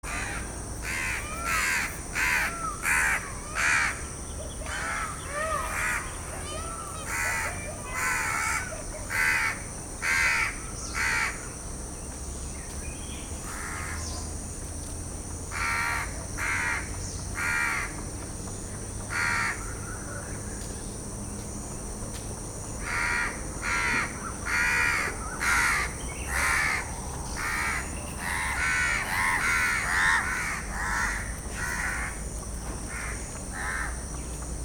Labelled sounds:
House Crow (Corvus splendens)
- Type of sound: call
- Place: Bardez (near Calangute), North Goa, Goa, India
- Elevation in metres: 10
- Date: 2014-11-13 08:00